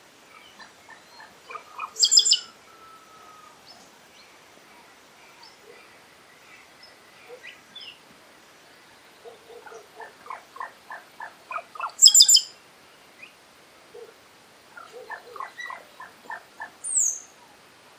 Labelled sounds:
Shiny Cowbird (Molothrus bonariensis)
- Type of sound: song
- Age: adult
- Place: Santa Rita do Novo Destino, Goiás, Chácara Jayrson, Brazil
- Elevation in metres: 500
- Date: 2020-07-27 7:28